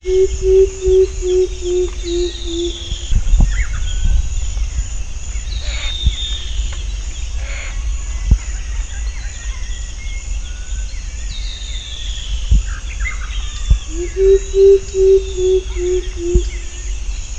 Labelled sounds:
Black-throated Coucal (Centropus leucogaster)
- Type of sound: song
- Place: Antwikwaa, Kakum National Park, Ghana
- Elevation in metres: 150
- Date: 2017-04-16 07:45
- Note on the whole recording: Dense and humid secondary bush